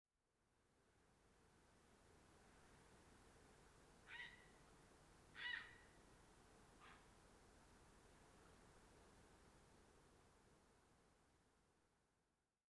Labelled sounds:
Grey Heron (Ardea cinerea)
- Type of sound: nocturnal flight call
- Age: adult
- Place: Rùm, Highland Council, Scotland, United Kingdom
- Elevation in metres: 10
- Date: 2022-01-09 22:22